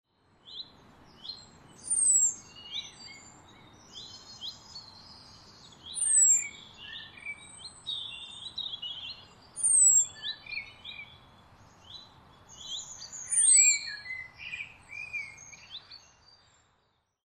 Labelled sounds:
Common Blackbird (Turdus merula)
- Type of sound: alarm call
- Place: Dean Castle Country Park, Kilmarnock, United Kingdom
- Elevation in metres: 64
- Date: 2012-03-18 08:52
- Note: High-pitched alarm call in response to displaying Accipiter nisus